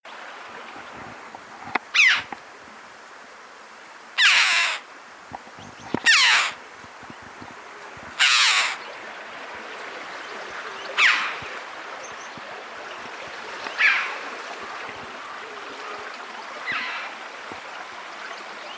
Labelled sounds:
Red-billed Chough (Pyrrhocorax pyrrhocorax)
- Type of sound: flight call
- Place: Power Head, County Cork, Ireland
- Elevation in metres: 20
- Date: 2018-03-31 02:00
- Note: Calls given by a presumed pair as they flew low overhead. Most if not all of the calls seemed to be made by one individual. Apart from some high pass filter below 500Hz, the recording wasn't altered in any way